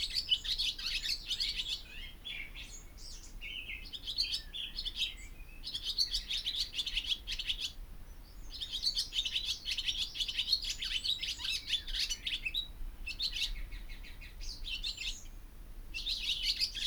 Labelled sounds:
Barn Swallow (Hirundo rustica)
- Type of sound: song